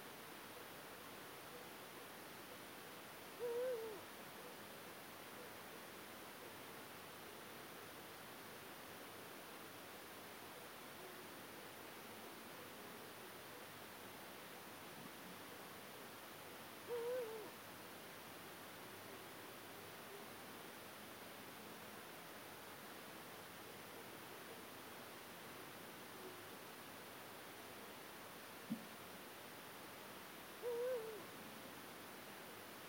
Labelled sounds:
Eurasian Eagle-Owl (Bubo bubo)
- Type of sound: song